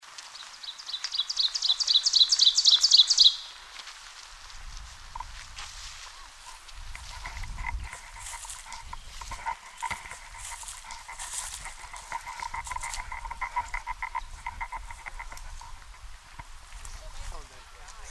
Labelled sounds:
Ovenbird (Seiurus aurocapilla)
- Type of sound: song
- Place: Cumberland Falls, Whitley County, Kentucky, United States
- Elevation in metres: 280
- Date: 2015-04-25